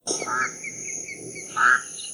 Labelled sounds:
Western Osprey (Pandion haliaetus)
- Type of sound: alarm call
- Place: Setor Samambaia - Goiânia, Goiás., Brazil
- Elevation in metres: 750
- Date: 2015-07-06 07:00
- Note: Águia pousada sobre galhaças secas de uma árvore na borda da represa, junto ao RIo MEia Ponte - Sa,a,baia, Campus II UFGO